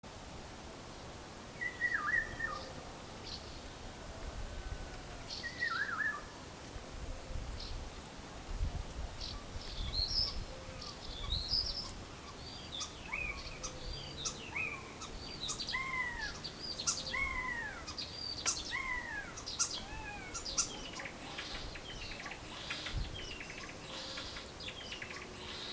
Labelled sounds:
Common Starling (Sturnus vulgaris)
- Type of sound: call, song
- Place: Krym, Russian Federation
- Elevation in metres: 10
- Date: 2017-06-06 06:30